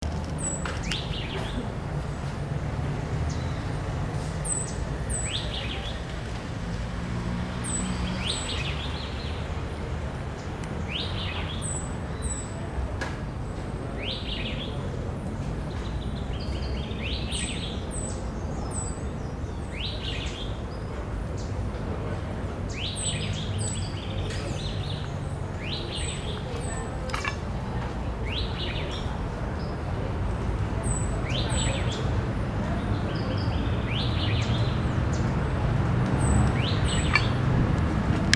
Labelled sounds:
Streaked Flycatcher (Myiodynastes maculatus)
- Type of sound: song
- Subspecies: difficilis
- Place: Universidad de Antioquia, Medellin, Antioquia, Colombia
- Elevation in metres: 1500
- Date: 2013-12-03 06:00
- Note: This bird sings everymorning in a high tree near the classrooms from the Mathematics Institute. Comparing with the XC75366 the same singing can be heard. Thanks to Tayler Brooks for the help, providing the recording to compare with